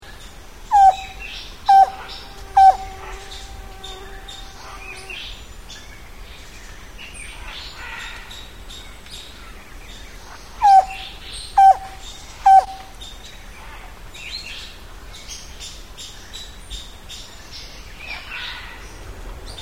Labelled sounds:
Amazonian Antpitta (Hylopezus berlepschi)
- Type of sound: Song
- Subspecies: berlepschi
- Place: Andrew's Camp, Noel Kempff Mercado NP, Santa Cruz, Bolivia
- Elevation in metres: 200
- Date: 1994-03-06 9:00
- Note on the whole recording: After playback. In muddy and open forest